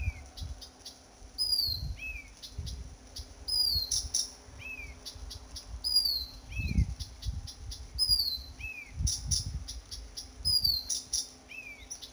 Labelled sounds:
Blyth's Reed Warbler (Acrocephalus dumetorum)
- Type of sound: song